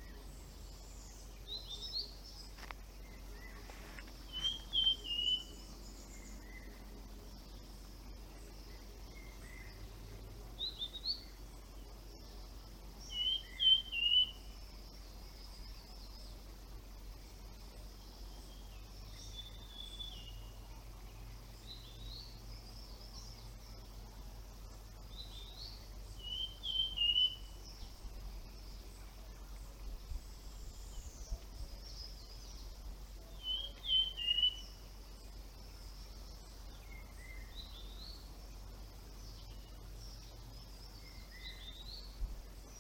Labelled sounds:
Rusty-fronted Barwing (Actinodura egertoni)
- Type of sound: call